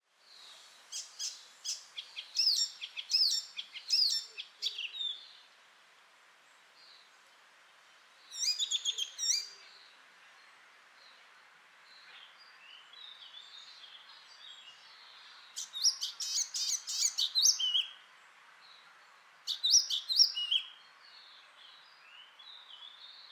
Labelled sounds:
Icterine Warbler (Hippolais icterina)
- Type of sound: song
- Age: adult
- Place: South Park (near Głogów), Dolnośląskie Voivodeship, Poland
- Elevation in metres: 110
- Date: 2023-06-27 08:00